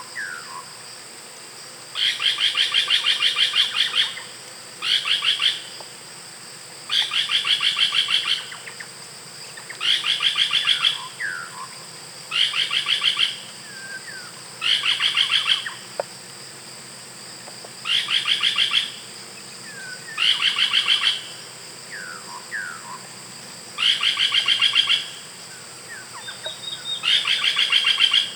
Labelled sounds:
Para Foliage-gleaner (Automolus paraensis)